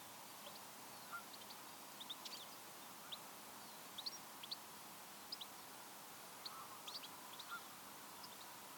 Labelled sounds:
European Goldfinch (Carduelis carduelis)
- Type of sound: flight call
- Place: De Zoom - Kalmthoutse Heide (near Kalmthout), Antwerpen, Vlaanderen, Belgium
- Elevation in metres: 20
- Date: 2019-10-14 00:00